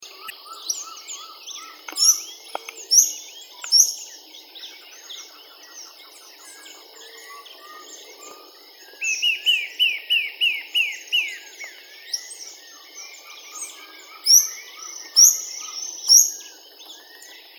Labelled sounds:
Yellow-olive Flatbill (Tolmomyias sulphurescens)
- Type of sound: song
- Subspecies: pallescens
- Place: Barra Caldeirões-Sobrado, Taguatinga, Tocantins, Brazil
- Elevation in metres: 550
- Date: 2019-10-02 06:00